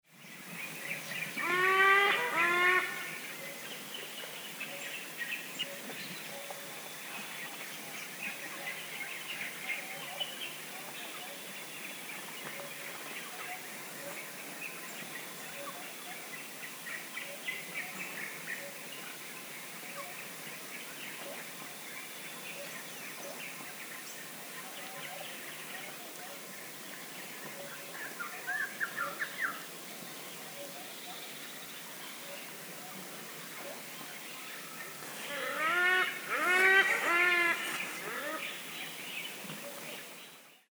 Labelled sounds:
Black-and-white-casqued Hornbill (Bycanistes subcylindricus)
- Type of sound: call
- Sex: male
- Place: Mubwindi trail, Ruhija, Bwindi Impenetrable Forest, Uganda
- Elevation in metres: 2200
- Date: 2015-02-27 07:07
- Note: Presumably same individual as in XC236965. Habitat: primary montane forest